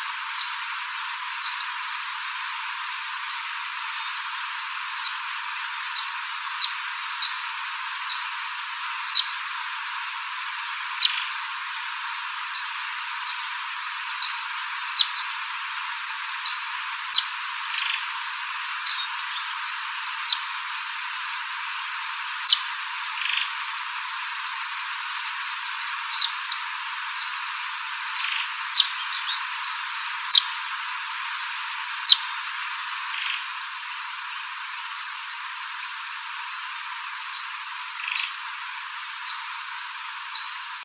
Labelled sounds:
Crested Ant Tanager (Habia cristata)
- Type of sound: song